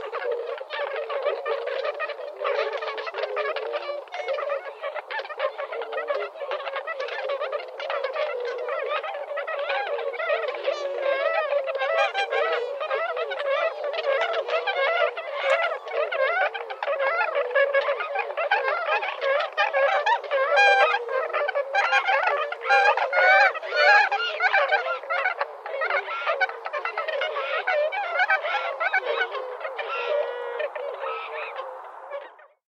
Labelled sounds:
Tundra Swan (Cygnus columbianus)
- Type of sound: call